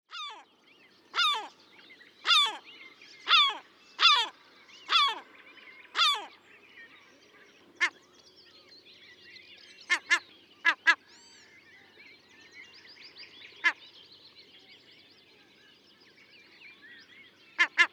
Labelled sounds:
European Herring Gull (Larus argentatus)
- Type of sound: alarm call
- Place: Stora Karlsö, Gotland, Sweden
- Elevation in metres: 30
- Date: 2019-06-04 10:53